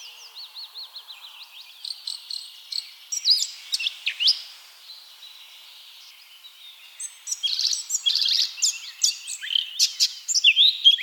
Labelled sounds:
Eurasian Blackcap (Sylvia atricapilla)